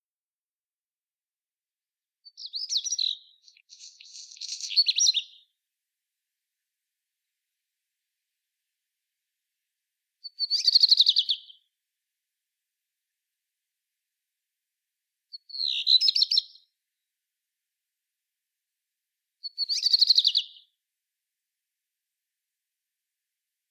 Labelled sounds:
Black Redstart (Phoenicurus ochruros)
- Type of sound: song
- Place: Neuve-Église, Bas-Rhin, Grand Est, France
- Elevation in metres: 300
- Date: 2017-04-18 05:09